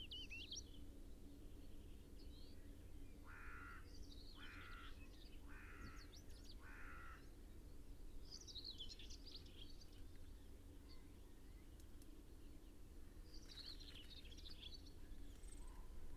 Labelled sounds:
Willow Warbler (Phylloscopus trochilus)
- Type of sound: song